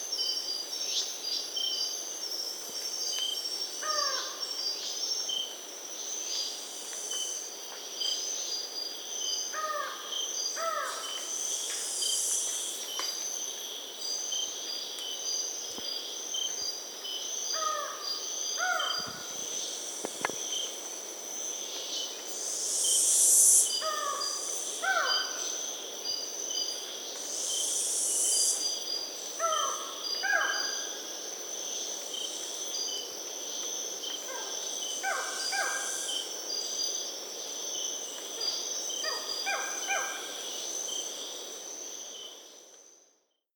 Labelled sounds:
Lined Forest Falcon (Micrastur gilvicollis)
- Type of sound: song